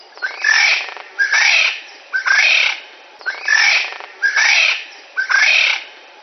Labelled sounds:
Heuglin's Spurfowl (Pternistis icterorhynchus)
- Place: Bugungu Airstrip, Murchinson Falls National Park, Uganda
- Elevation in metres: 800
- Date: 2011-07-09 8:23
- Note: Edited cut of the loud advertisement call of Heuglin's Francolin. This call is EXACTLY like that of the Red-necked Spurfowl. I did see the bird making the call and it did NOT have a bare neck and fit Heuglin's Francolin on range and description